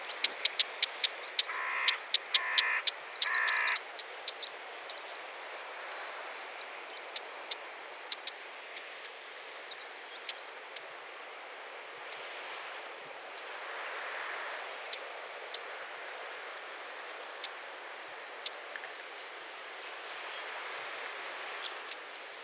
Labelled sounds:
Northern Wheatear (Oenanthe oenanthe)
- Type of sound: flight call
- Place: Ouessant, Finistère, Bretagne, France
- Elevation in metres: 20
- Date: 2020-08-16 09:00